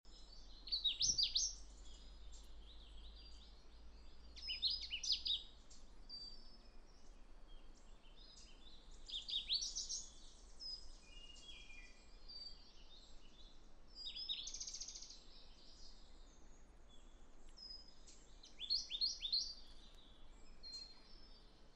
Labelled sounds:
Bianchi's Warbler (Phylloscopus valentini)
- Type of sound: song
- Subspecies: valentini
- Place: Hailuogou, Gongga Shan, Sichuan Sheng, China
- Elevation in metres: 2500
- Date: 2016-06-06 10:30